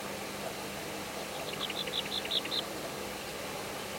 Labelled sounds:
Lesser Whitethroat (Curruca curruca)
- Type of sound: call, nocturnal flight call
- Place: Great Britain (near Meppershall), Central Bedfordshire, England, United Kingdom
- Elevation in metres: 70
- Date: 2020-04-12 02:21
- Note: Recorder runs all night. No modification to recording but 300Hz high-pass filter set on recorder. Changed from unknown to Lesser Whitethroat following discussion on local nocmig group